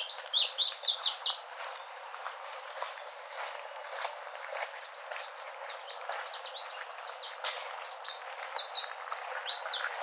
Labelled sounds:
Buff-breasted Mountain Tanager (Dubusia taeniata)
- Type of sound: song